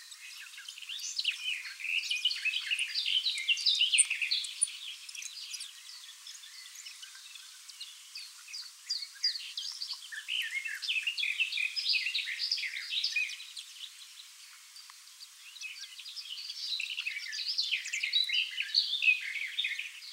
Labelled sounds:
Garden Warbler (Sylvia borin)
- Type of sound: song